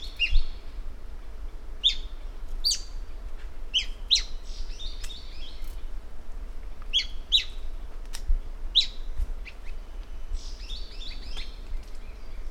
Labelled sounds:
Ferruginous Antbird (Drymophila ferruginea)
- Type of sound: call